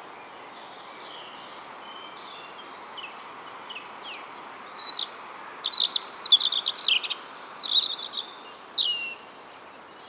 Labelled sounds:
European Robin (Erithacus rubecula)
- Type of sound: song